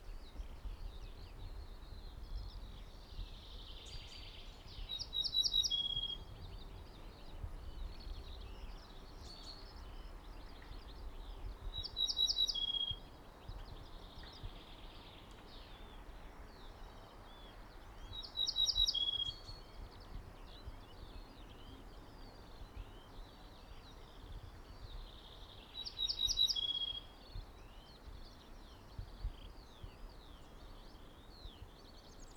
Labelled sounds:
Ortolan Bunting (Emberiza hortulana)
- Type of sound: song